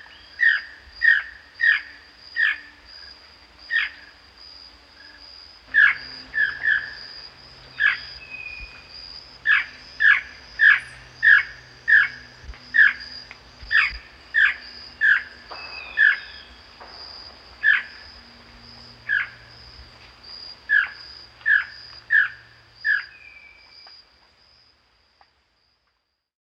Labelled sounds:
Great Antshrike (Taraba major)
- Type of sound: song